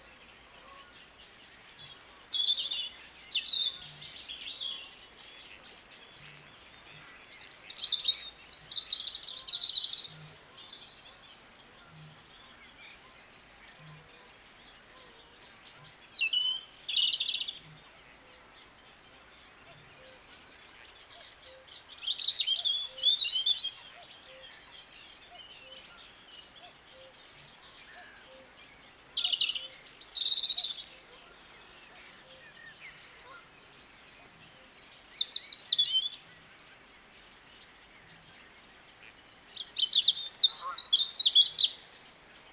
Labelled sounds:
European Robin (Erithacus rubecula)
- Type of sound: song